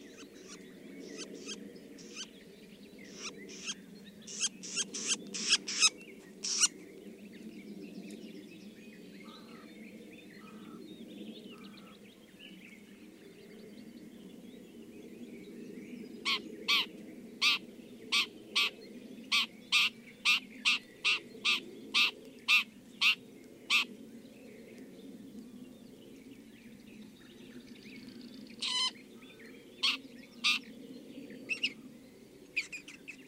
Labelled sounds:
Red-backed Shrike (Lanius collurio)